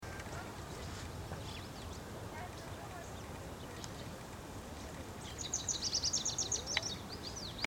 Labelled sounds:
Rufous-crowned Sparrow (Aimophila ruficeps)
- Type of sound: song
- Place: Reserva ecológica del Pedregal de San Angel, Distrito Federal, Mexico
- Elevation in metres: 2300
- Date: 2013-08-16 11:30
- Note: Mixed with the song of a Geothlypis nelsoni at the end